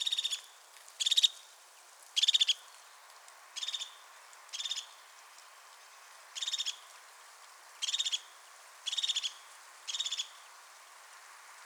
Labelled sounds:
European Crested Tit (Lophophanes cristatus)
- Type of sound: song